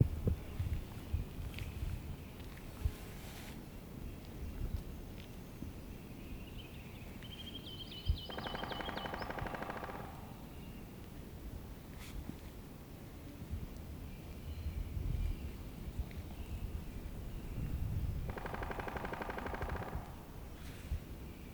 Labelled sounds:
American Three-toed Woodpecker (Picoides dorsalis)
- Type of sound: drumming
- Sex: female
- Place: Logging Creek Area GNP, Flathead County, Montana, United States
- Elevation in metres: 1000
- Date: 2016-06-18 13:49